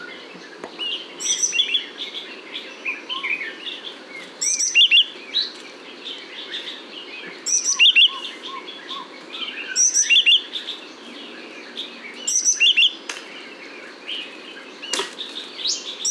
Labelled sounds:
Yellow-cheeked Tit (Machlolophus spilonotus)
- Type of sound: call
- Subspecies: rex
- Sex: male
- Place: Hong Kong, Tai Po District, New Territories, China
- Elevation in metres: 140
- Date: 2020-04-15 07:00
- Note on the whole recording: First recorded in 1988, birds in HK are considered to have derived from an ex-captive population. The subspecies is presumed to be M.s. rex